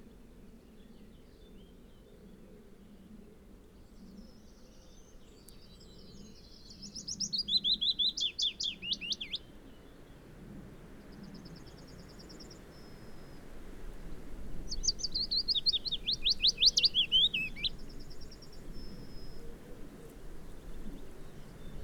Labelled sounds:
Willow Warbler (Phylloscopus trochilus)
- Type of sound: song